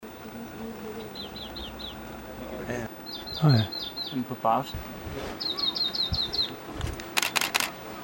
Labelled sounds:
Sulphur-bellied Warbler (Phylloscopus griseolus)
- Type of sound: song
- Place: Christiansø, Ertholmene, Capital Region of Denmark, Denmark
- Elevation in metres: 10
- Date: 2016-05-31 12:00